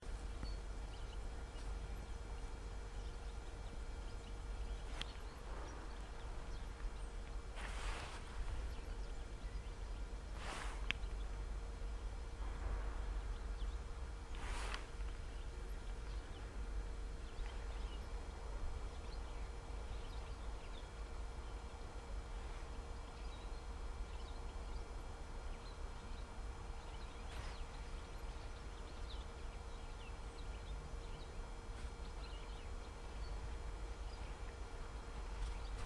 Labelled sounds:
European Goldfinch (Carduelis carduelis)
- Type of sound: call, flight call
- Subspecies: carduelis
- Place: Gmina Kęty (near Kęty), Powiat oświęcimski, Małopolskie, Poland
- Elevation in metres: 280
- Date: 2022-01-13 12:08